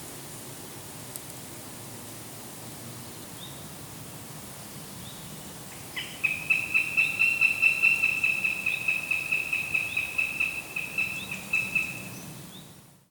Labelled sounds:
Northern Goshawk (Accipiter gentilis)
- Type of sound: alarm call